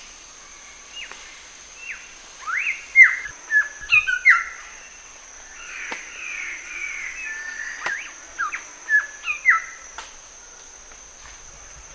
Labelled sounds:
Black-chinned Whistler (Pachycephala mentalis)
- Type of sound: song
- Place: Weda, Central Halmahera, North Maluku, Indonesia
- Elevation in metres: 80
- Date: 2015-10-01 09:30